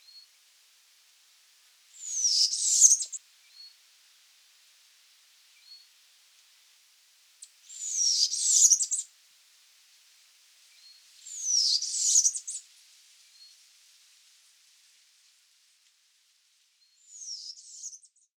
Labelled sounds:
Bananaquit (Coereba flaveola)
- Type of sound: song